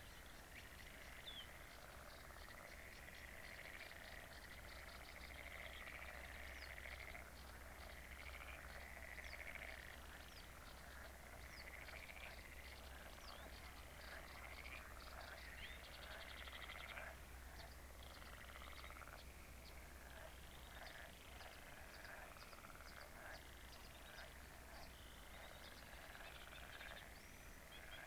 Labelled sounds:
Baillon's Crake (Zapornia pusilla)
- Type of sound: song